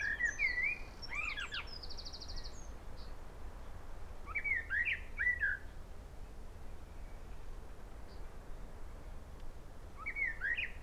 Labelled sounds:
Common Blackbird (Turdus merula)
- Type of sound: song